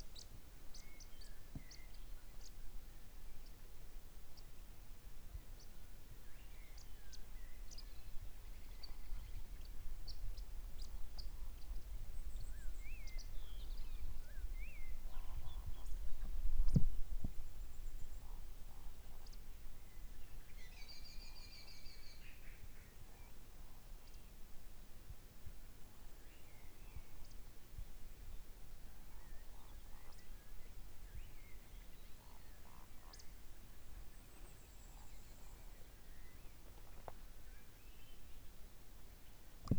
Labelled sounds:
Eurasian Woodcock (Scolopax rusticola)